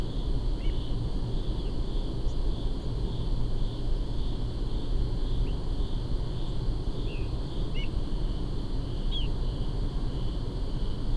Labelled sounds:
Rose-breasted Grosbeak (Pheucticus ludovicianus)
- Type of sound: nocturnal flight call
- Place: Elkins Park, PA, United States
- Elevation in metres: 60
- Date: 2022-09-16 04:19